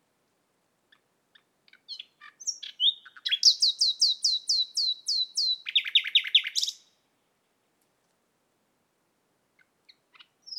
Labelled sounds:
Common Nightingale (Luscinia megarhynchos)
- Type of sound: song